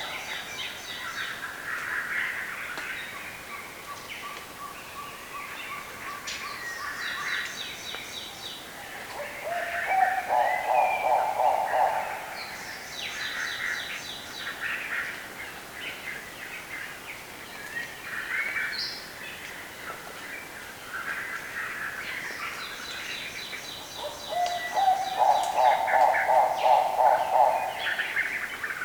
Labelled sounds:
Livingstone's Turaco (Tauraco livingstonii)
- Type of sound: song